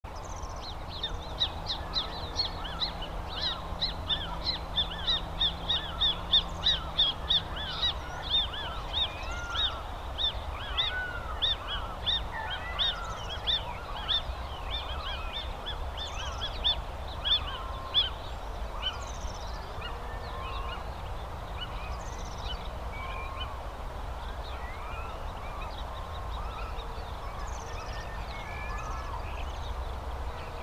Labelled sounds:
Little Owl (Athene noctua)
- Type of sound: call
- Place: doñana visitable, sevilla, andalucía, Spain
- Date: 2017-02-26
- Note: Grabado en un olivar avandonado cerca de otro que sí se trabaja. En este lugar hay una gran población de la especie